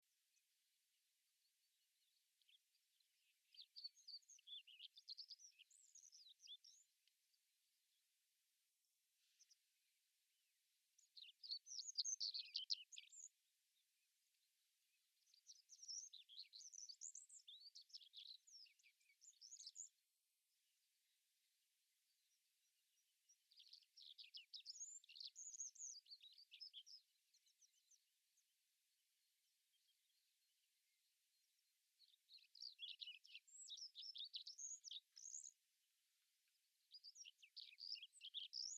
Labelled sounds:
Little Bunting (Emberiza pusilla)
- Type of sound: song
- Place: Nan Hui Cape, China
- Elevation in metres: 0
- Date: 2020-04-11 06:30